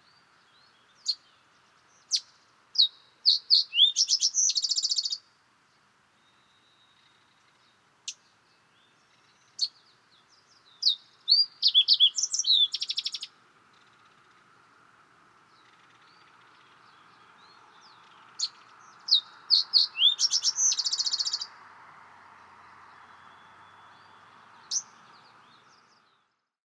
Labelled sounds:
Sooty Fox Sparrow (Passerella unalaschcensis)
- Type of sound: song